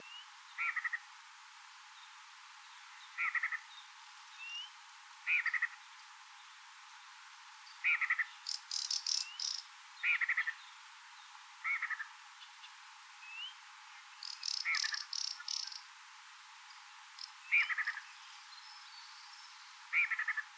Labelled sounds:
Cape Robin-Chat (Cossypha caffra)
- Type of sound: subsong
- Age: adult
- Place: JB Marks Local Municipality, Southern DC, North West, South Africa
- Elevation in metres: 1500
- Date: 2020-07-25 06:30
- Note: Early morning, late afternoon call